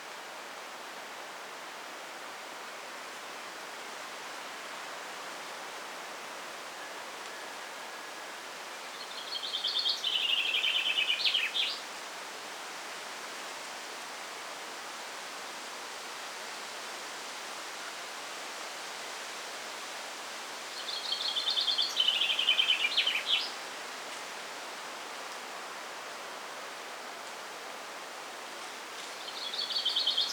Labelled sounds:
Common Chaffinch (Fringilla coelebs)
- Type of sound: song